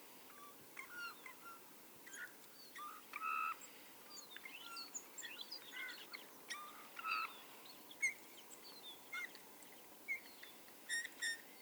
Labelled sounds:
Eurasian Bullfinch (Pyrrhula pyrrhula)
- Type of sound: song